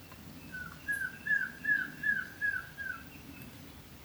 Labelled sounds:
White-bearded Antshrike (Biatas nigropectus)
- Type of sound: song
- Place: PETP Jacarandá, Teresópolis, State of Rio de Janeiro, Brazil
- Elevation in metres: 1000
- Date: 2022-05-13 11:00